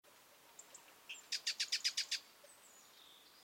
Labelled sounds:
Sardinian Warbler (Curruca melanocephala)
- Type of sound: call
- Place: Córdoba, Córdoba, Andalucía, Spain
- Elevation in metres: 550
- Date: 2017-11-15